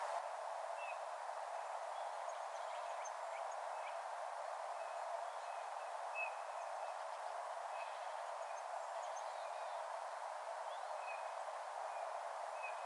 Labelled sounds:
Eurasian Bullfinch (Pyrrhula pyrrhula)
- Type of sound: call, song
- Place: Siebentischwald, Augsburg, Bavarian Swabia, Bavaria(katta 1), Germany
- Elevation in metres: 500
- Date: 2016-02-14 08:30